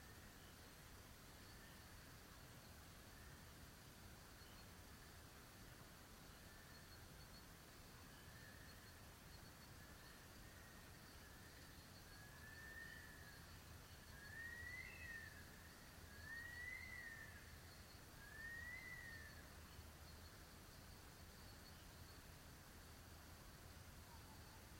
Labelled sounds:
Bush Stone-curlew (Burhinus grallarius)
- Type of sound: song